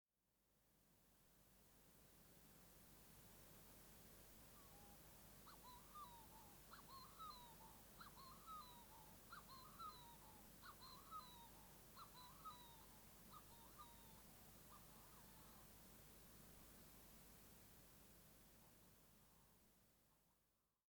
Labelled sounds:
Manx Shearwater (Puffinus puffinus)
- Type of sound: nocturnal flight call
- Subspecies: puffinus
- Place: Rùm, Highland Council, Scotland, United Kingdom
- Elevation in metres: 10
- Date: 2021-08-15 03:44